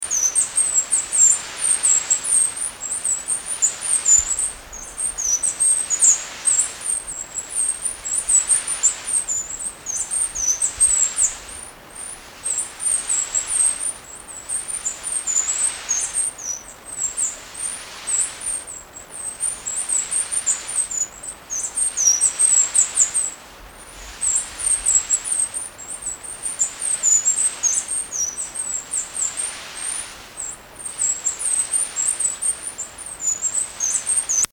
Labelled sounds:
Olive Finch (Arremon castaneiceps)
- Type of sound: song
- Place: Narino; El Pangan Nature Reserve, near Junin, Colombia
- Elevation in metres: 800
- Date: 2008-02-22